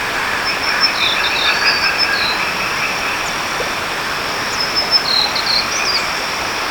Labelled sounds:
Little Pied Flycatcher (Ficedula westermanni)
- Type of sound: song
- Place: North Taliabu, Kepulauan Sula, North Maluku, Indonesia
- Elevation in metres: 1100
- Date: 2013-12-12 14:00